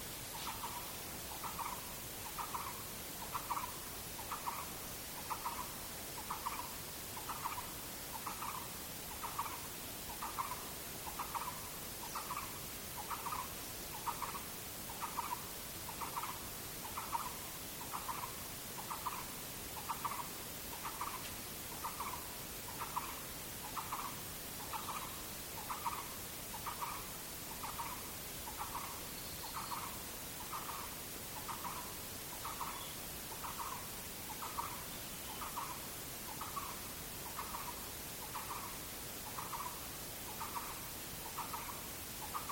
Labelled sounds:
Black-browed Barbet (Psilopogon oorti)
- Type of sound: song
- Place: Mount Kerinci, West Sumatra, Sumatra, Indonesia
- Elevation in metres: 2100
- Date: 2015-02-22 10:30